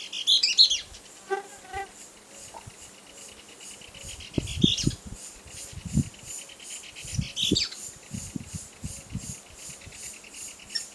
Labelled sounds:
Mouse-colored Tyrannulet (Phaeomyias murina)
- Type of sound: song